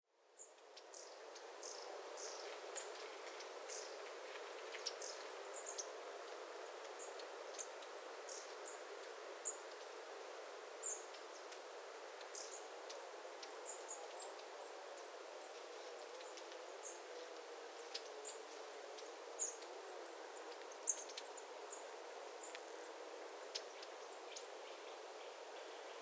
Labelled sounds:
Long-tailed Tit (Aegithalos caudatus)
- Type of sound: call
- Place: Naturpark Stromberg-Heuchelberg, Baden-Württemberg, Germany
- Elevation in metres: 300
- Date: 2016-01-14
- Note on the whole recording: Foraging low over ground and several metres high on trees. Noon, deciduous forest